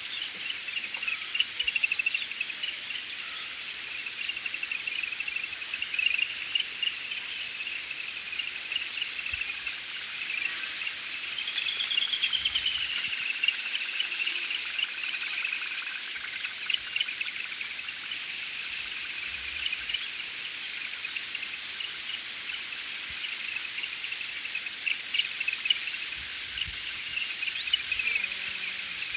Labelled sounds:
Russet-crowned Crake (Rufirallus viridis)
- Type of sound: call